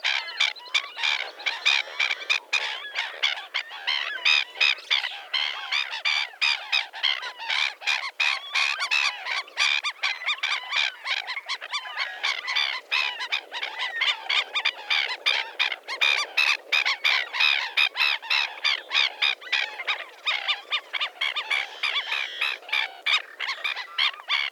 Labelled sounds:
Black-necked Stilt (Himantopus mexicanus)